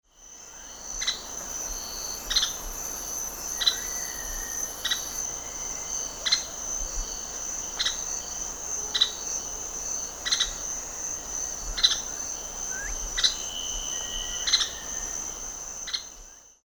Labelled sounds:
Scarlet-backed Woodpecker (Veniliornis callonotus)
- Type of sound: alarm call
- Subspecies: callonotus
- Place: Los Ríos: Jauneche, Ecuador
- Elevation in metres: 70